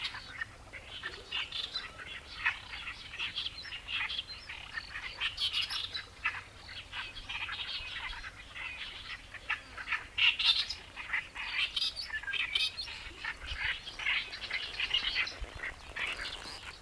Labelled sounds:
Clamorous Reed Warbler (Acrocephalus stentoreus)
- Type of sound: song
- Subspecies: brunnescens
- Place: Al Ahsa, Eastern Province, Saudi Arabia
- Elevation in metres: 110
- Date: 2020-03-21 03:30
- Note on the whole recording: One bird giving a clear, whistled phrase that I never heard before